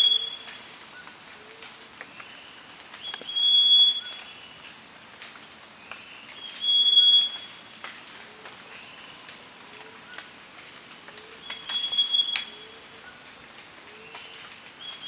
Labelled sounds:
Rufous-winged Philentoma (Philentoma pyrhoptera)
- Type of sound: song